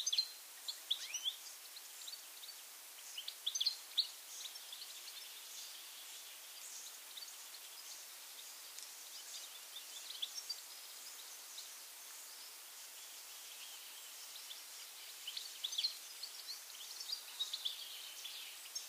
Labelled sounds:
European Goldfinch (Carduelis carduelis)